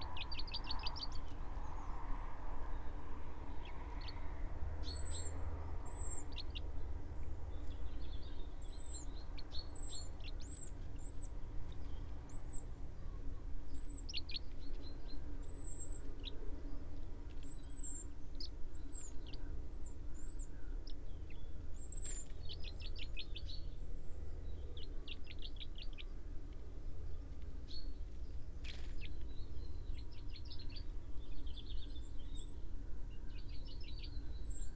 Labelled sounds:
Common Chaffinch (Fringilla coelebs)